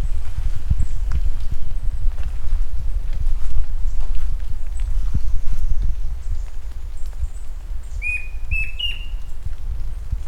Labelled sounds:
Brown-banded Antpitta (Grallaria milleri)
- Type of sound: song